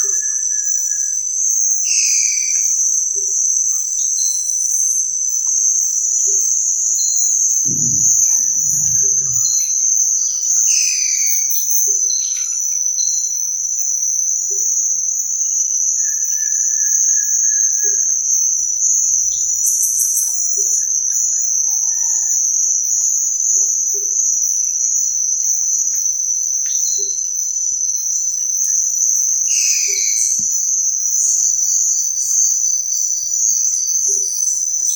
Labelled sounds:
Double-banded Pygmy Tyrant (Lophotriccus vitiosus)
- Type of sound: song
- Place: Cabildo Cofán Villanueva, Colombia
- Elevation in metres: 300
- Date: 2020-09-04 06:30